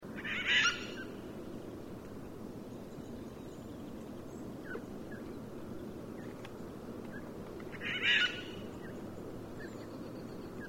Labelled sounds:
Eurasian Jay (Garrulus glandarius)
- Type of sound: call
- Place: Ca n'Estruch, Esparreguera, Catalunya, Spain
- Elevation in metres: 130
- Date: 2016-07-25 08:00